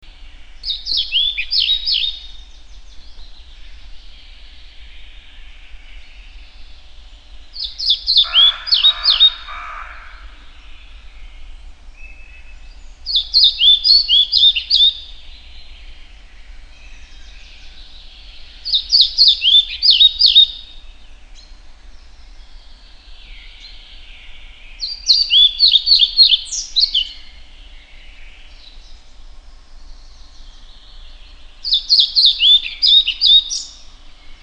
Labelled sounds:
European Pied Flycatcher (Ficedula hypoleuca)
- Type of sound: song
- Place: Kausa, Heinola, Finland
- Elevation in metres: 100
- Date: 1985-06-14